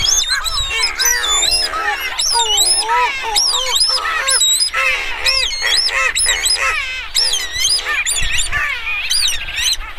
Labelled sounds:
Streaked Shearwater (Calonectris leucomelas)
- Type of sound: hatchling or nestling
- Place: Qingdao, Shandong, China
- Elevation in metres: 2
- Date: 2020-06-25 03:00